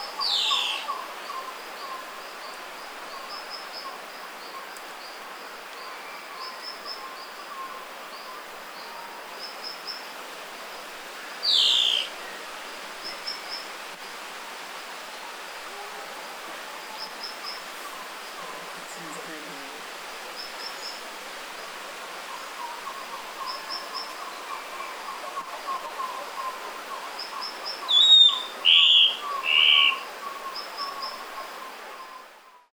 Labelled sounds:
Black-spotted Bare-eye (Phlegopsis nigromaculata)
- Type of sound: call